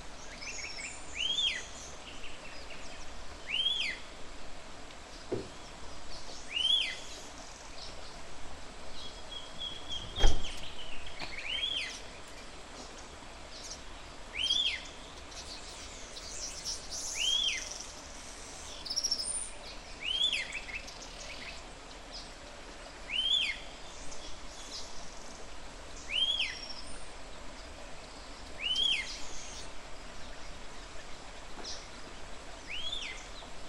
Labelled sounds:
Tristram's Starling (Onychognathus tristramii)
- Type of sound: call